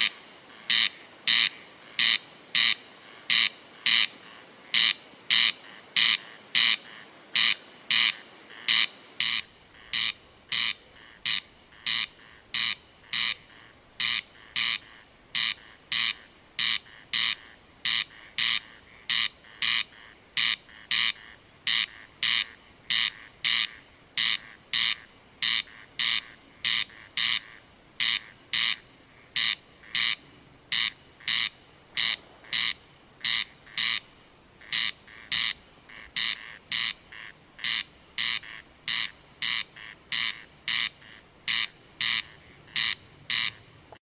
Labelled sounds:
Corn Crake (Crex crex)
- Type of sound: song